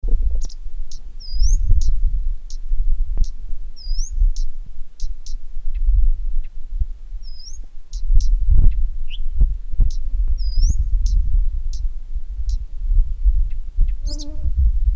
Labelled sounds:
Blyth's Reed Warbler (Acrocephalus dumetorum)
- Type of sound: song
- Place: Illberg, Värmlands län, Sweden
- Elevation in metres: 60
- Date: 2021-06-23 00:30